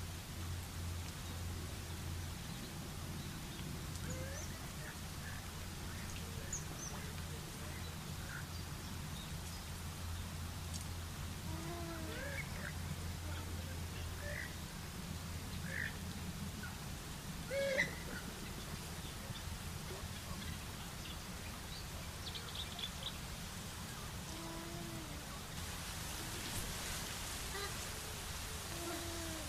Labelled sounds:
Western Swamphen (Porphyrio porphyrio)
- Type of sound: call